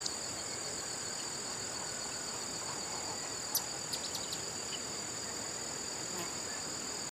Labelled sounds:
White-crested Tyrannulet (Serpophaga subcristata)
- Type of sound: song
- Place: Içara, Içara, Santa Catarina, Brazil
- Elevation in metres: 50
- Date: 2012-03-16 10:00